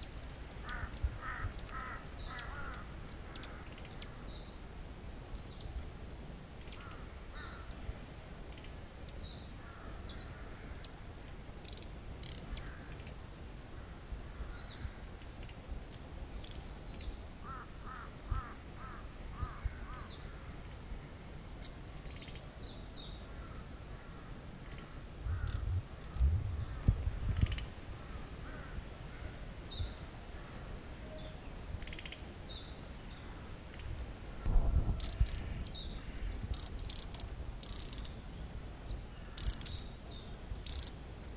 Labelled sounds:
Black-throated Bushtit (Aegithalos concinnus)
- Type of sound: call